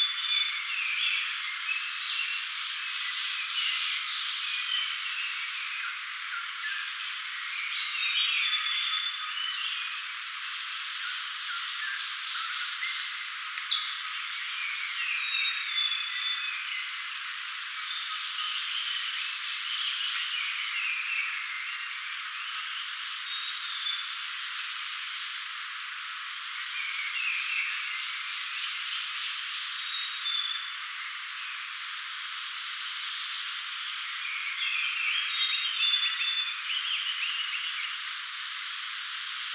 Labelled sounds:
Swynnerton's Robin (Swynnertonia swynnertoni)